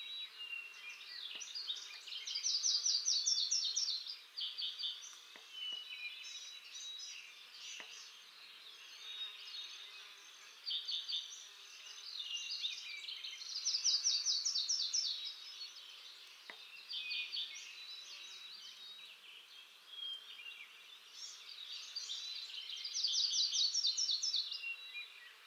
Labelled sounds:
Virginia's Warbler (Leiothlypis virginiae)
- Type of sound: song